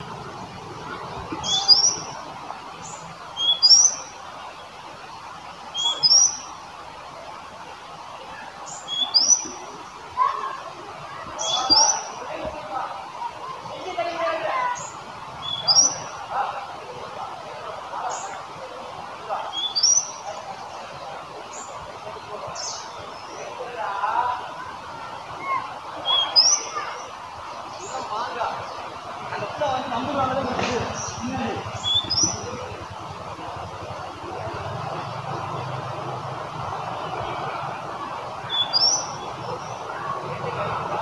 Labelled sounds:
Large-billed Leaf Warbler (Phylloscopus magnirostris)
- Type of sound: call
- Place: Alagarmalai R.F., Madurai, Tamil Nadu, India
- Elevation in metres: 360
- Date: 2021-11-14 15:00